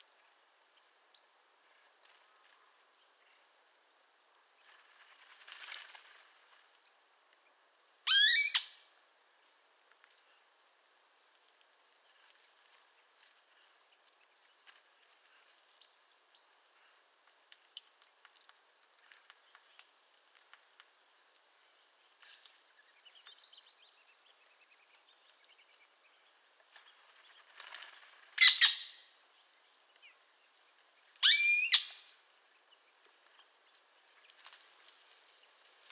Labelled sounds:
Eared Quetzal (Euptilotis neoxenus)